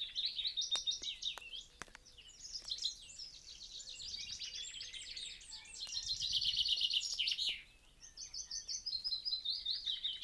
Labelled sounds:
Common Chaffinch (Fringilla coelebs)
- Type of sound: song